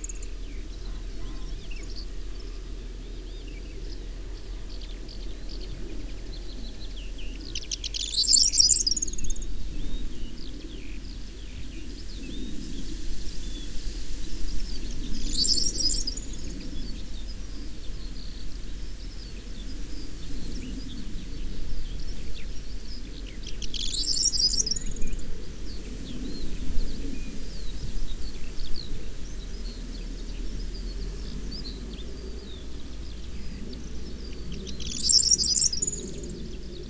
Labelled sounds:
Corn Bunting (Emberiza calandra)
- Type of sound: song